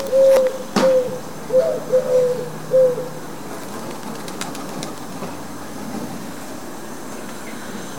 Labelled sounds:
Eurasian Collared Dove (Streptopelia decaocto)
- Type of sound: song
- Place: Norwich, Norfolk, England, United Kingdom
- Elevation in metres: 10
- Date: 2018-06-29 19:30
- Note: Also display flight